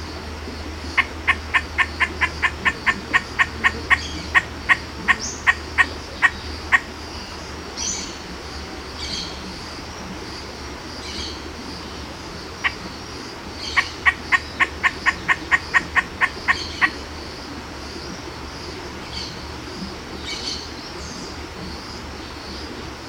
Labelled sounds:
Henna-capped Foliage-gleaner (Clibanornis rectirostris)